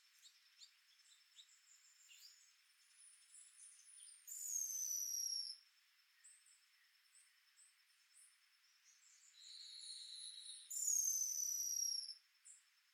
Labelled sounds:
White-whiskered Puffbird (Malacoptila panamensis)
- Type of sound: song